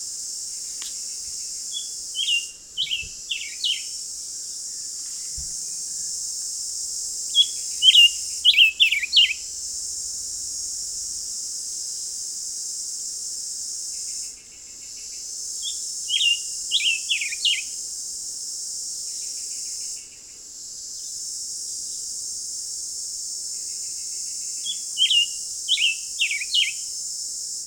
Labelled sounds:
Rose-throated Tanager (Piranga roseogularis)
- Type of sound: song